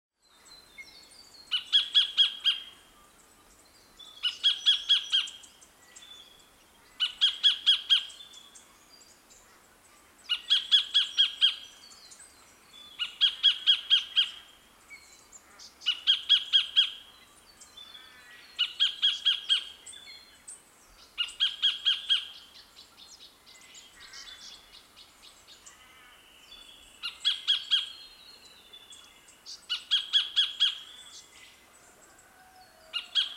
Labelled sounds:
Sacred Kingfisher (Todiramphus sanctus)
- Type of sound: song
- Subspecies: sanctus
- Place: Goldie, Macedon Ranges Shire, Victoria, Australia
- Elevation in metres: 550
- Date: 2020-10-12 08:45